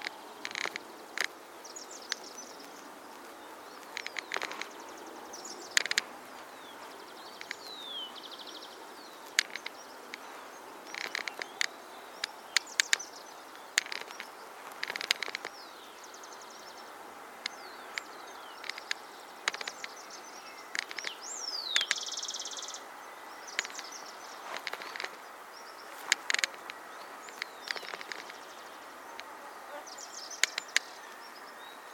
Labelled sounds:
Black Flowerpiercer (Diglossa humeralis)
- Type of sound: song